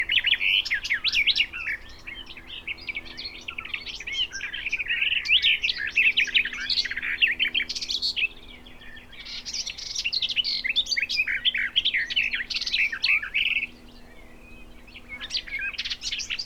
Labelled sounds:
Garden Warbler (Sylvia borin)
- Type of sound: song
- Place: Arrondissement de Poitiers (near Béruges), Vienne, Nouvelle-Aquitaine, France
- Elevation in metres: 140
- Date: 2023-06-17 17:30